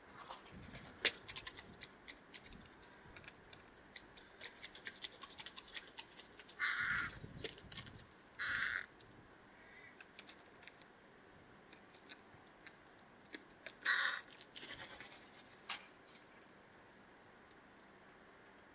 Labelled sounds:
Hooded Crow (Corvus cornix)
- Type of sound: begging call, call
- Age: adult, juvenile
- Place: Berlin-Kreuzberg, Germany
- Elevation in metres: 40
- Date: 2022-07-22 08:26
- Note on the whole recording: Family of Hooded crows (Corvus cornix), a hen, her helper and up to three chicks, communicate while foraging. Urban enviroment with maple, poplar, basswood and plane trees, and also some bushes and lawns. Feeding place covered with gravel. 22°C, light wind nw, overcast. WS853. Gain: 0 dB; NR: -6 dB; LPF: No; HPF: No. Bird ID verified by automatic wildlife camera